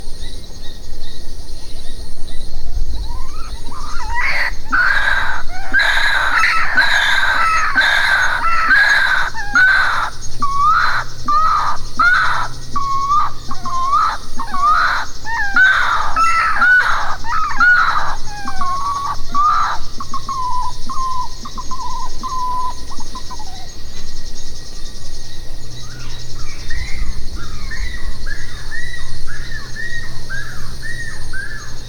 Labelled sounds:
Pale-vented Bush-hen (Amaurornis moluccana)
- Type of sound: duet
- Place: East Barron, Tablelands Regional, Queensland, Australia
- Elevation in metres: 700
- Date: 2021-01-13 19:10
- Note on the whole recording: Farmland area with patchy trees and paddocks. One of at least two birds heard vocalising walked along the visible branch of a shrub that passed through tall grass at 1.5m. A more distant pair answers in background